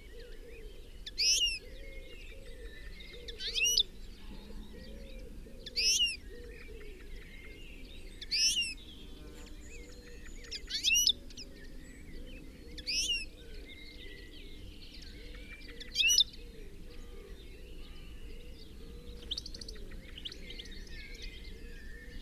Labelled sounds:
Common Linnet (Linaria cannabina)